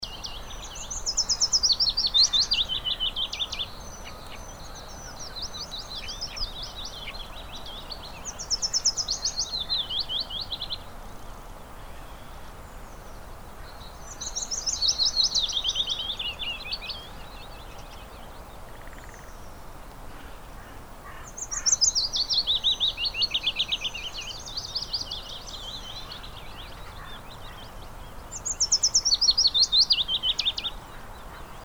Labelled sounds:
Willow Warbler (Phylloscopus trochilus)
- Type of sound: song
- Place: Meijendel, Zuid-Holland, Netherlands
- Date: 2010-04-16 7:20
- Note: Along main cycle track